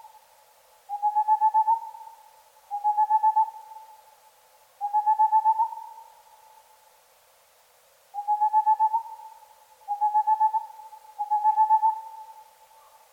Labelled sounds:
Boreal Owl (Aegolius funereus)
- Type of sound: song